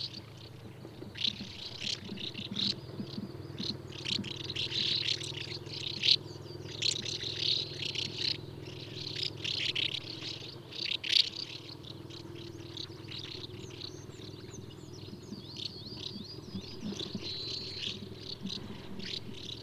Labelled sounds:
Siberian House Martin (Delichon lagopodum)
- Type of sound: call